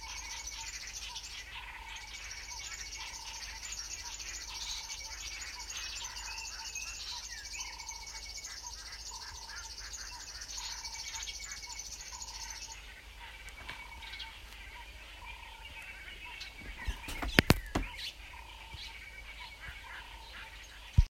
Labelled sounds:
River Warbler (Locustella fluviatilis)